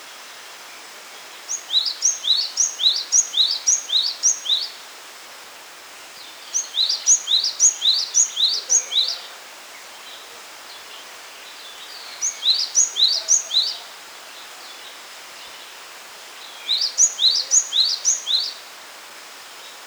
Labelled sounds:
Cinereous Tit (Parus cinereus)
- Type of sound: song
- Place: Cipanas, Cianjur Regency, West Java, Indonesia
- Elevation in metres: 1300
- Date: 1997-11-17 08:00
- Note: One high up in big tree, at upper edge of the gardens. Same bird as XC625317